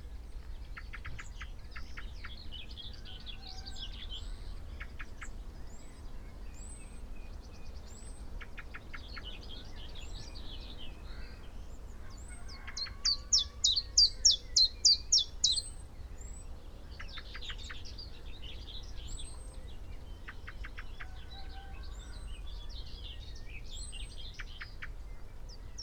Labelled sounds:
Common Chiffchaff (Phylloscopus collybita)